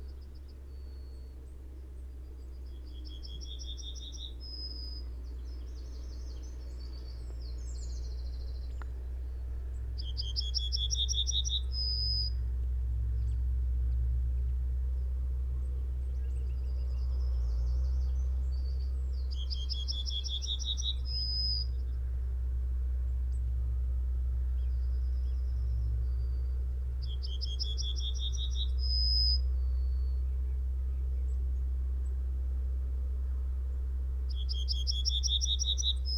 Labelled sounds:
Yellowhammer (Emberiza citrinella)
- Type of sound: song
- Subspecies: citrinella
- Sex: male
- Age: adult
- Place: Ryedale District, (near West Lutton), North Yorkshire, England, United Kingdom
- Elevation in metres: 100
- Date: 2021-08-03 07:06